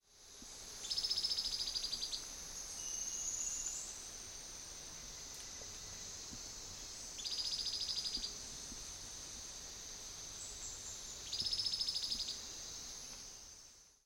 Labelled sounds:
Blue-crowned Manakin (Lepidothrix coronata)
- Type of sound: call
- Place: Pipeline road, Panama
- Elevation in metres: 60
- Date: 2018-07-10 14:00